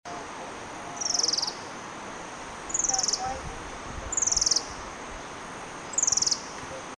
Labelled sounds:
Mountain Peltops (Peltops montanus)
- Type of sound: call
- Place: Dablin Creek, Tabubil, Western Province, Papua New Guinea
- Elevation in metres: 1000
- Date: 2009-07-12 10:00